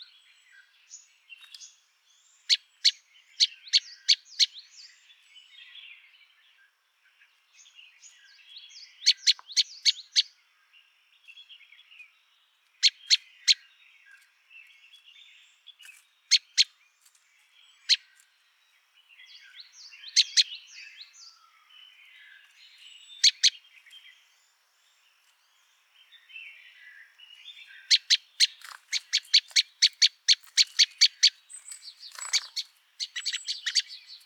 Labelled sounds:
Common Tailorbird (Orthotomus sutorius)
- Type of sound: call